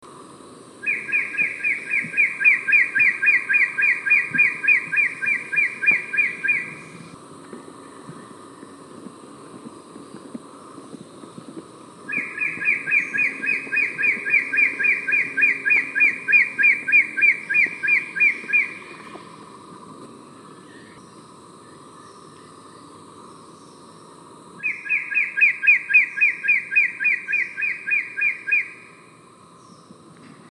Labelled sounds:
Asian Koel (Eudynamys scolopaceus)
- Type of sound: song
- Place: Bali Botanical Gardens, Candikuning, Bali, Indonesia
- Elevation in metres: 1300
- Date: 2009-08-04
- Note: Bird singing in mid strata of dense secondary forest. Recording equipment: Telinga Pro 7 Stereo Dat Mic, Tascam HD P2